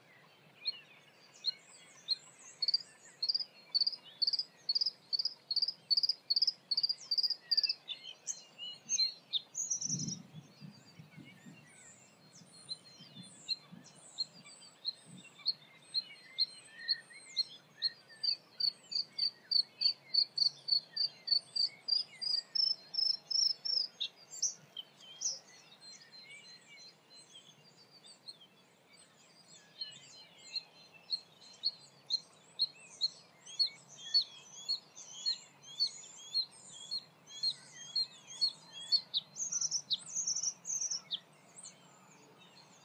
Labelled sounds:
Bluethroat (Luscinia svecica)
- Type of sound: song
- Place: Oder-Spree (near Storkow), Brandenburg, Germany
- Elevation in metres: 40
- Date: 2022-04-21 05:53